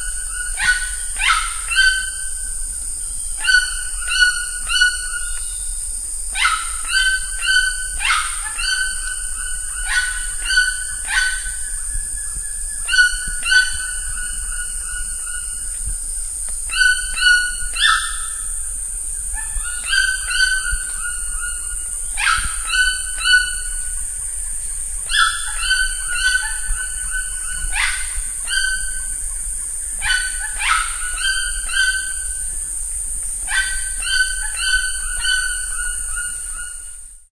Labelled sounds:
White-throated Toucan (Ramphastos tucanus)
- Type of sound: song?